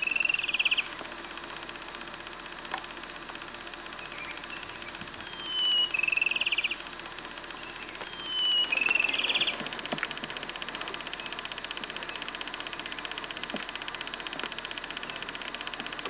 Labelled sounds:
African Rock Pipit (Anthus crenatus)
- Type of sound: song